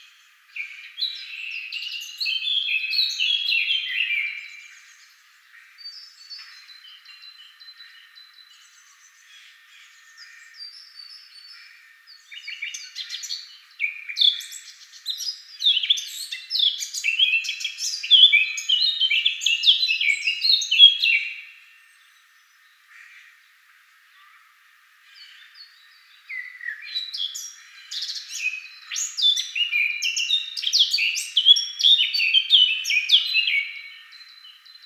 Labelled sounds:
Eurasian Blackcap (Sylvia atricapilla)
- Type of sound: song